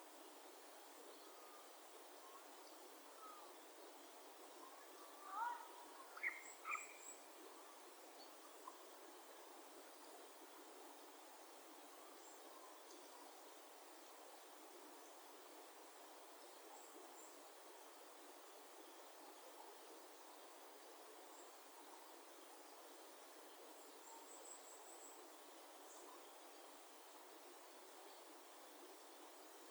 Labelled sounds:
Goldcrest (Regulus regulus)